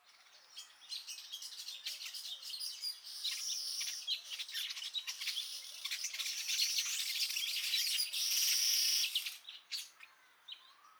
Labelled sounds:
Village Weaver (Ploceus cucullatus)
- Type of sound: song
- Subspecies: cucullatus
- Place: Parc national de Bamako, Mali
- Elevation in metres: 360
- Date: 2017-09-10 11:30